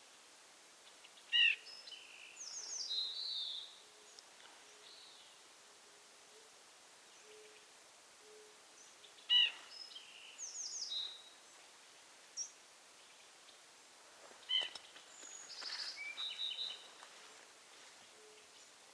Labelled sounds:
White-breasted Nuthatch (Sitta carolinensis)
- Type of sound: call